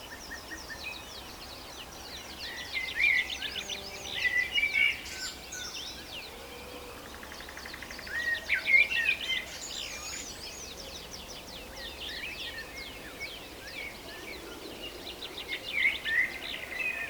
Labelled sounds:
Common Blackbird (Turdus merula)
- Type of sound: song